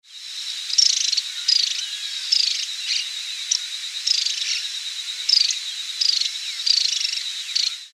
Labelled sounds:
Stripe-crowned Spinetail (Cranioleuca pyrrhophia)
- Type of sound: song
- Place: San Javier, Santa Fe, Argentina
- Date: 2005-12-03